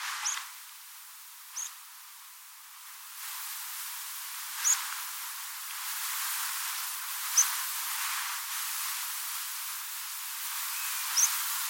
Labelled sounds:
Water Pipit (Anthus spinoletta)
- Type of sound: call
- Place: Westbroek, De Bilt, Utrecht, Netherlands
- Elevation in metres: 0
- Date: 2018-11-08 14:00